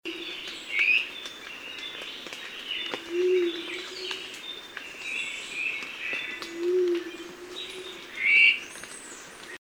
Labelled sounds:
Ruddy-capped Nightingale-Thrush (Catharus frantzii)
- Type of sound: call
- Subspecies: chiapensis
- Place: Campamento El Triunfo, Chiapas, Mexico
- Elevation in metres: 1900
- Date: 2015-03-26 07:23
- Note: harsh call, not the whistle; ID later by Amy McAndrews and Jorge Montejo; subspecies my best guess (I find Phillips 1991 unclear versus alticola)